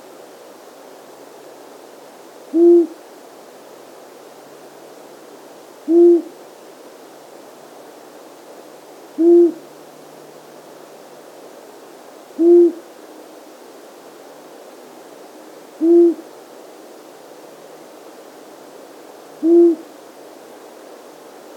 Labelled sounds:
Long-eared Owl (Asio otus)
- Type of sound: song